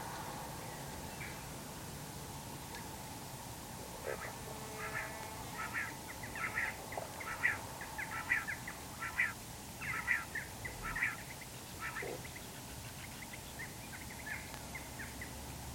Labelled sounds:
Common Quail (Coturnix coturnix)
- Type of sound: song